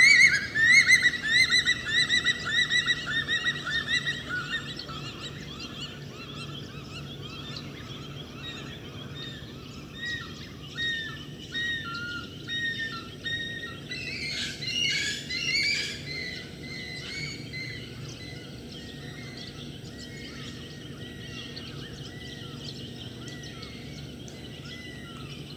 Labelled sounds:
Bush Stone-curlew (Burhinus grallarius)
- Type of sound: call